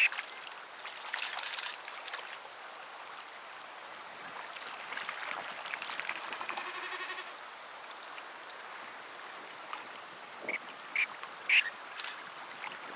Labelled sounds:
Purple Sandpiper (Calidris maritima)